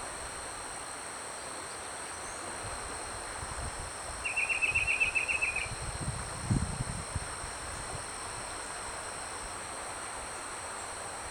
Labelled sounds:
Tufted Titmouse (Baeolophus bicolor)
- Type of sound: song